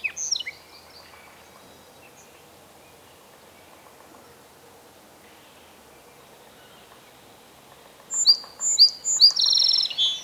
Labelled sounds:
Song Sparrow (Melospiza melodia)
- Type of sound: song